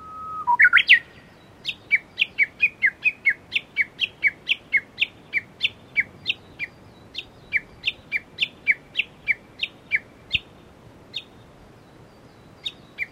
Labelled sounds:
Japanese Bush Warbler (Horornis diphone)
- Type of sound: song